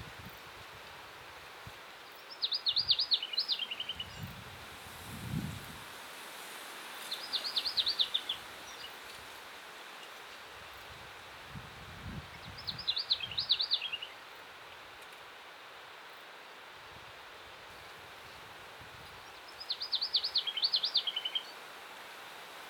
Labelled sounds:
Taiga Flycatcher (Ficedula albicilla)
- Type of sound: song
- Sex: male
- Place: Nurly, Enbekshikazakh District, Almatı oblısı, Kazakhstan
- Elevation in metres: 550
- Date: 2012-06-12 08:00